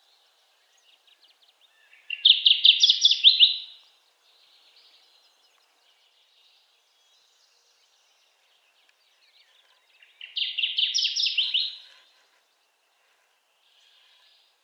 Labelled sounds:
Kirtland's Warbler (Setophaga kirtlandii)
- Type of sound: song